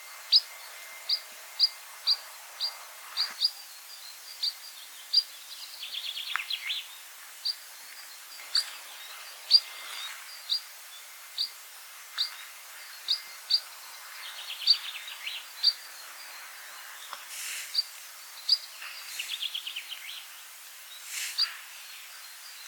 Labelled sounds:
European Pied Flycatcher (Ficedula hypoleuca)
- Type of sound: alarm call
- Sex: male
- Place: Hyères, Var, Provence-Alpes-Côte d'Azur, France
- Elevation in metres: 40
- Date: 2017-04-26 08:00